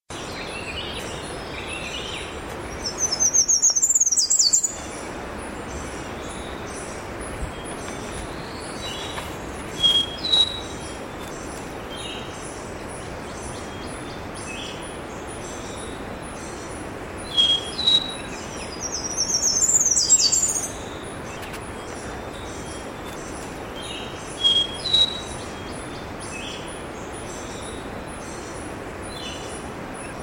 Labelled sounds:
Slaty-backed Nightingale-Thrush (Catharus fuscater)
- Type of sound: song
- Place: La Mucuy, Merida, Venezuela
- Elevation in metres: 2000
- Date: 2001-12-22 00:00